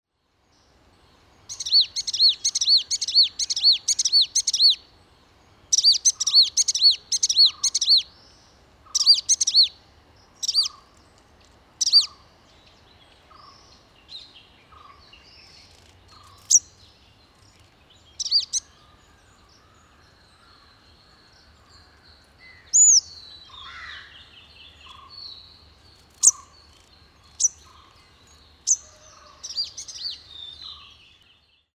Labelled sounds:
Purple-rumped Sunbird (Leptocoma zeylonica)
- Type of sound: song,call
- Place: Indian Institute of Science (IISc) Campus, Karnataka, India
- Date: 2019-04-04 6:24